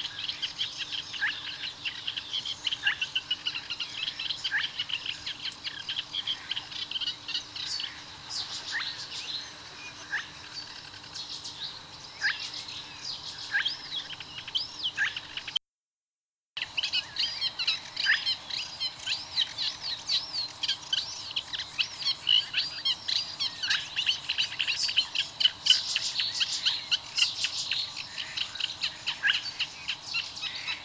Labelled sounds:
Spotted Crake (Porzana porzana)
- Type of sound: song